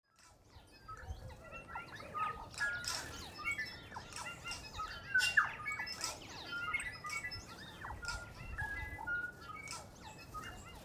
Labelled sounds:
New Zealand Bellbird (Anthornis melanura)
- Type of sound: song
- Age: adult
- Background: Tui (Prosthemadera novaeseelandiae)
- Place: Pupu Hydro Walkway, Golden Bay, Tasman District, Tasman, New Zealand
- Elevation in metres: 160
- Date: 2015-09-03 11:00
- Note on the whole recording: Recorded on the Pupu hydro water-race Walk, Golden Bay. NZ A small group of bellbirds with a tui. This is an excellent location for tui, bellbird and South Island robin, very confiding in this area. Sit at the wooden picnic table at the weir at the end of the water-race and the robin will usually join you, looking for food handout